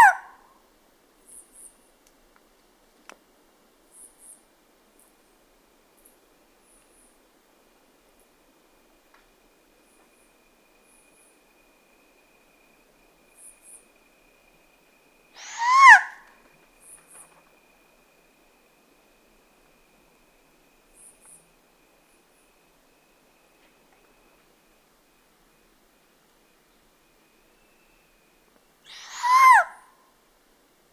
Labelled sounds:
Black-banded Owl (Strix huhula)
- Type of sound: call